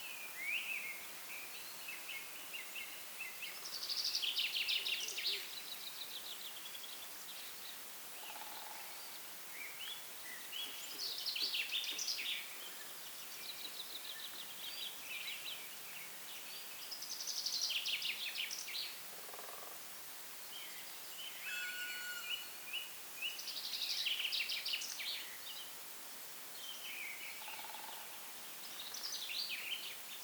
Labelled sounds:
Black Woodpecker (Dryocopus martius)